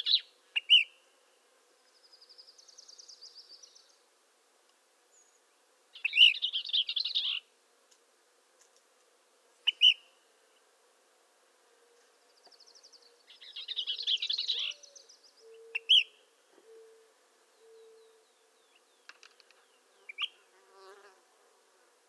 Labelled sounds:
Ash-throated Flycatcher (Myiarchus cinerascens)
- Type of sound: call